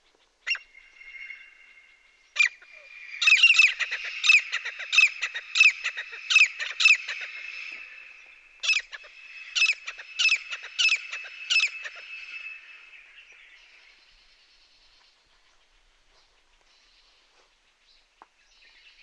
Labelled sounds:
Grey Francolin (Ortygornis pondicerianus)
- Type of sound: song